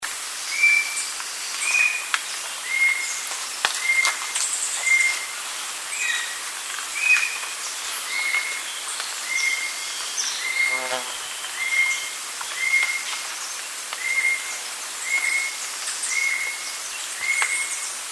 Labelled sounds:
White-bellied Antpitta (Grallaria hypoleuca)
- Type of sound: call, song
- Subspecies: castanea
- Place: Ecuador Cabañas San Isidro, Cosanga, Napo, Ecuador
- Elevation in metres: 2050
- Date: 2006-06-12 17:30